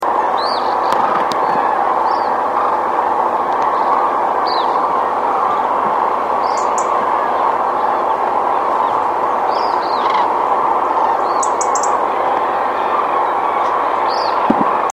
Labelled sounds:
Common Crane (Grus grus)
- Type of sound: call
- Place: HaGalil HaElyon, North District, Israel
- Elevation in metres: 60
- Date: 2013-11-14